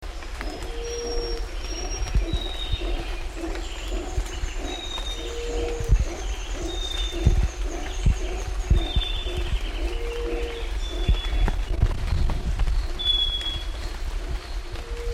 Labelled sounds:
Southern Nightingale-Wren (Microcerculus marginatus)
- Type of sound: song
- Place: Loma Alta, Guayas, Ecuador
- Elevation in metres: 250
- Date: 2006-09-10 11:00
- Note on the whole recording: very long slow song